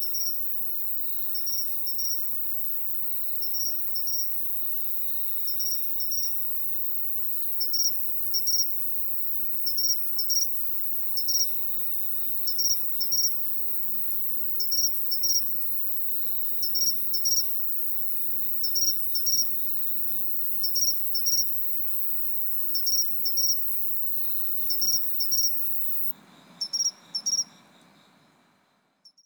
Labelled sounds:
Ruspolia lineosa
- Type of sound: calling song